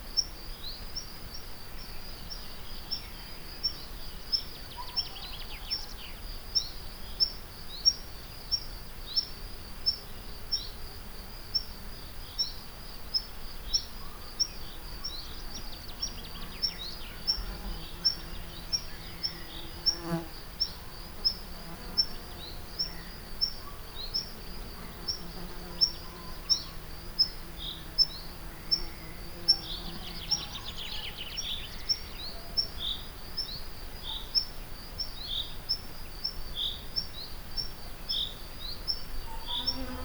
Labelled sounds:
Tree Pipit (Anthus trivialis)
- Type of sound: alarm call